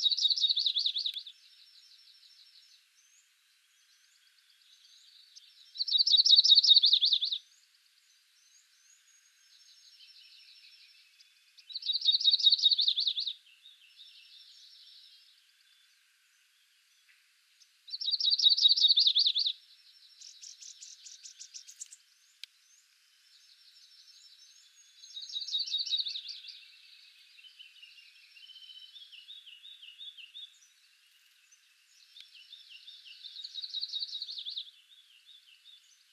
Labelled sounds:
Audubon's Warbler (Setophaga auduboni)
- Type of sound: song